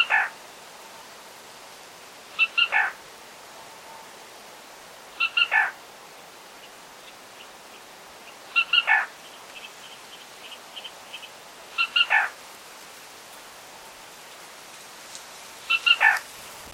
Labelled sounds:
Black Rail (Laterallus jamaicensis)
- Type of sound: song